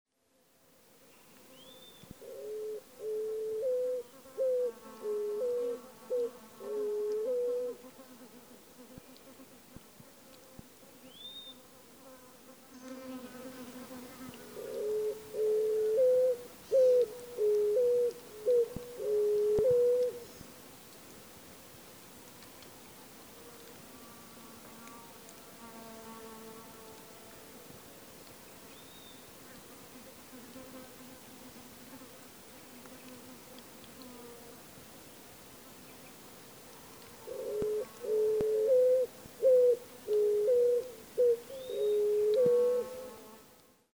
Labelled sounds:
West Peruvian Dove (Zenaida meloda)
- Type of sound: drumming, song
- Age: adult
- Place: Reserva Natural La Ceiba (Zapotillo - Loja) Malvas, Ecuador
- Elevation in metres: 260
- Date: 2017-03-10 08:30